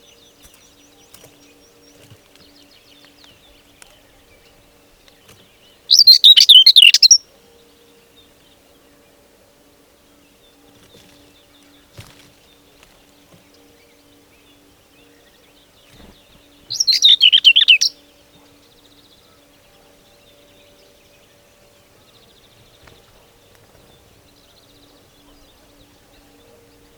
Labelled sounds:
Common Whitethroat (Curruca communis)
- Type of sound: song